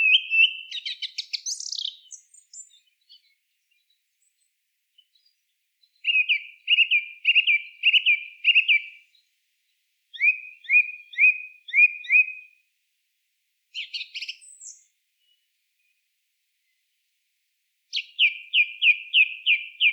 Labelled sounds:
Song Thrush (Turdus philomelos)
- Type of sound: song